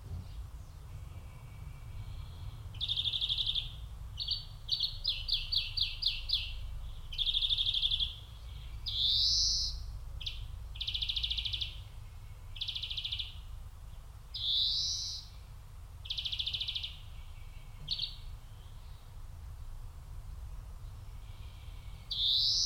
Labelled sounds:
European Greenfinch (Chloris chloris)
- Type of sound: song